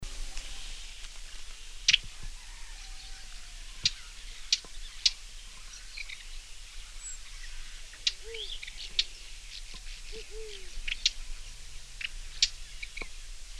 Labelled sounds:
Grey-headed Batis (Batis orientalis)
- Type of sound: call
- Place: Dinsho Park Headquarters, Ethiopia
- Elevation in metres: 3200
- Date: 2011-11-05 06:39